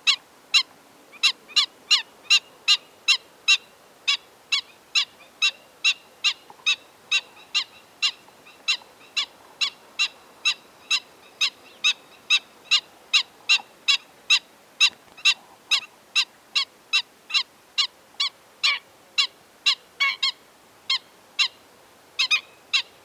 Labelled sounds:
Black-winged Stilt (Himantopus himantopus)
- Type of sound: alarm call